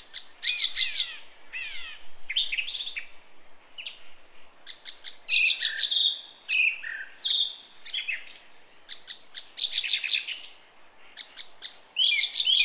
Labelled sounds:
Blyth's Reed Warbler (Acrocephalus dumetorum)